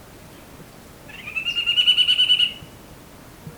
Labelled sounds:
Mauritius Cuckooshrike (Lalage typica)
- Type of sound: song
- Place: Black River Gorges National Park, Savanne, Mauritius
- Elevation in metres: 550
- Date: 2014-11-12 12:30
- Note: Pishing used Zoom H2n (LoCut, 24/96) Audacity (amplification with peak set at -6dB)